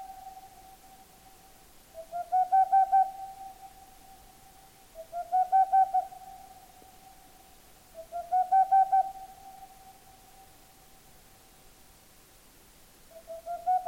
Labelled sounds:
Boreal Owl (Aegolius funereus)
- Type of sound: song